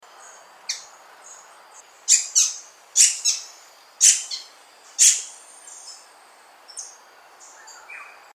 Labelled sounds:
Slaty-capped Flycatcher (Leptopogon superciliaris)
- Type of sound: call
- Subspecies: superciliaris
- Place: Henri Pittier NP, Aragua, Venezuela
- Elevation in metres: 1100
- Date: 2009-02-26